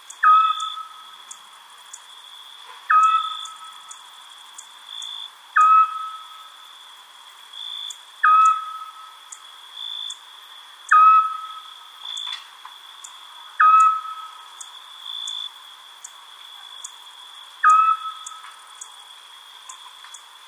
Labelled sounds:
Eurasian Scops Owl (Otus scops)
- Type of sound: song